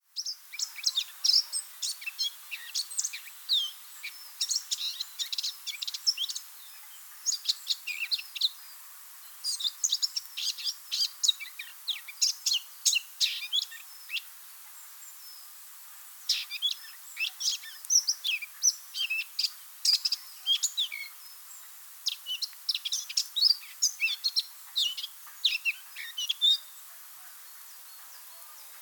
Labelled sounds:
Eurasian Blackcap (Sylvia atricapilla)
- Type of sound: song
- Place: Sítio de Cabanas, São Vicente, Braga, Braga, Portugal
- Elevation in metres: 150
- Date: 2022-02-02 11:09